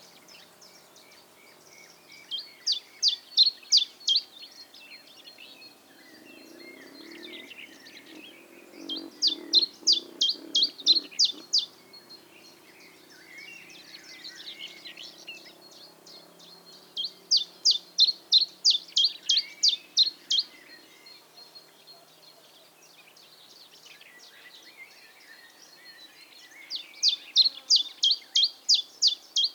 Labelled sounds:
Common Chiffchaff (Phylloscopus collybita)
- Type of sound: song